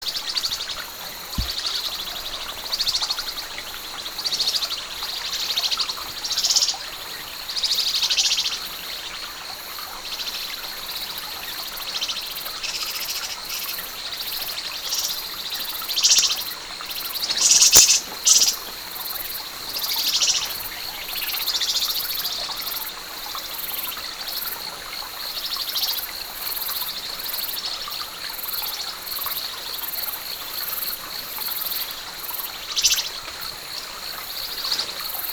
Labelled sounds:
Huet's Fulvetta (Alcippe hueti)
- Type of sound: call
- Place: Huang Sha, (near He Cun, Wuyuan) Jiangxi, China
- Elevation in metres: 190
- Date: 2010-10-03 09:00
- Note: According to Jonathan Martinez the species here is hueti, but the ranges of the fulvettas in the morrisonia complex seems to be inadequately documented